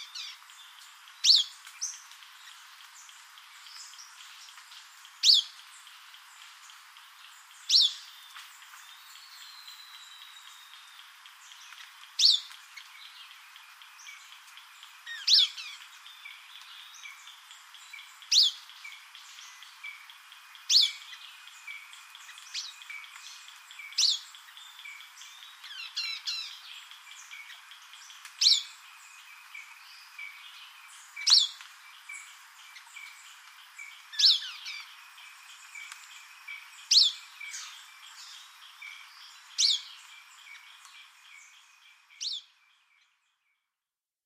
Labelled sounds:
Unicolored Antwren (Myrmotherula unicolor)
- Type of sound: call